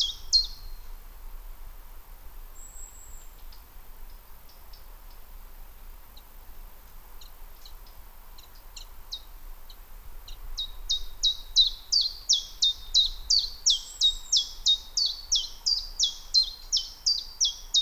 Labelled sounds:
Common Chiffchaff (Phylloscopus collybita)
- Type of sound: song